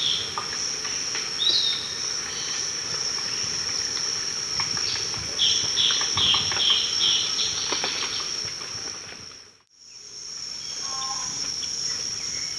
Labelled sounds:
Striated Antbird (Drymophila devillei)
- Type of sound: song